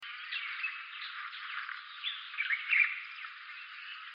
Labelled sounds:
Dark-capped Bulbul (Pycnonotus tricolor)
- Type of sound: song
- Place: Gwassi Hills (western foothills), Nyanza, Kenya
- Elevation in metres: 1150
- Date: 2015-10-31 08:30
- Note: Assumed to be this species